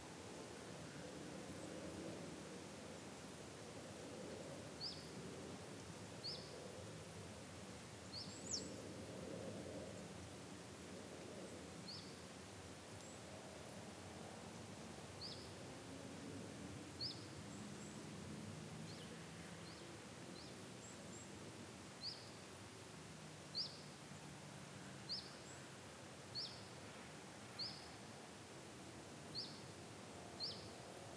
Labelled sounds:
Common Chiffchaff (Phylloscopus collybita)
- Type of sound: call